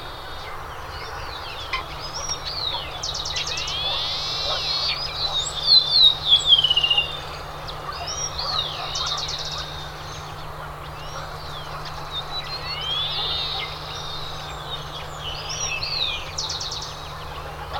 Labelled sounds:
Yellow-hooded Blackbird (Chrysomus icterocephalus)
- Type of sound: song